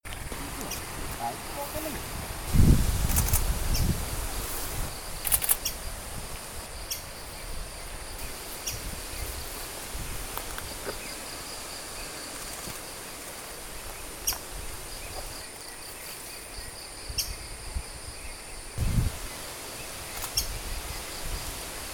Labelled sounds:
Buff-rumped Woodpecker (Meiglyptes tristis)
- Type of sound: call
- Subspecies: tristis
- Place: Meru Betiri National Park Java, Indonesia
- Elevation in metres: 20
- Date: 2017-09-08 15:30
- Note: The recording is condensed and shortened in length and so does not show the natural time sequence between calls